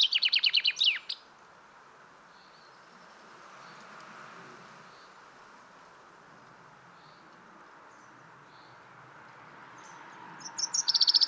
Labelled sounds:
Common Chaffinch (Fringilla coelebs)